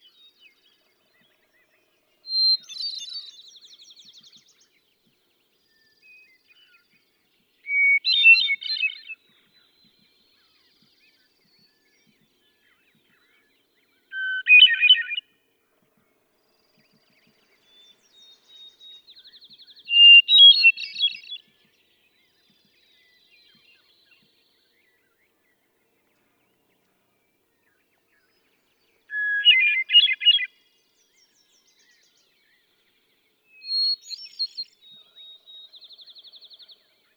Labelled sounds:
Hermit Thrush (Catharus guttatus)
- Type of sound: song